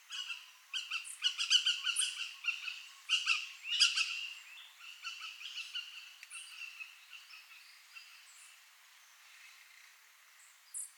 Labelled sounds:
Yungas Tyrannulet (Phyllomyias weedeni)